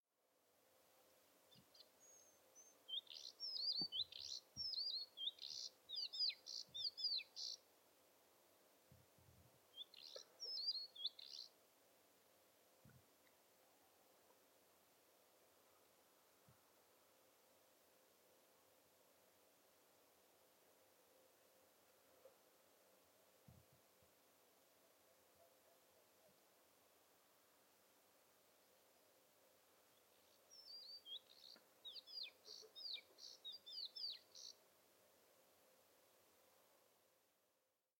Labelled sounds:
European Stonechat (Saxicola rubicola)
- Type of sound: song
- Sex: male
- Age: adult
- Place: Pego, Abrantes, Santarém, Portugal
- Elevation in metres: 90
- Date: 2022-02-23 18:30